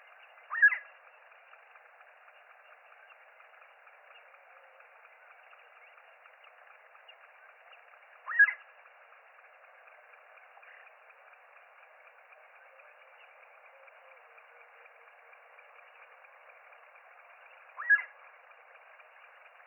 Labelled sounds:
Elegant Quail (Callipepla douglasii)
- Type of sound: song